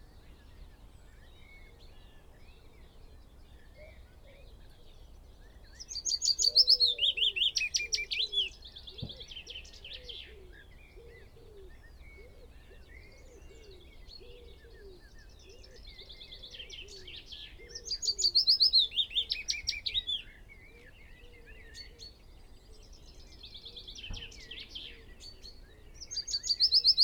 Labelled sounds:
Willow Warbler (Phylloscopus trochilus)
- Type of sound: song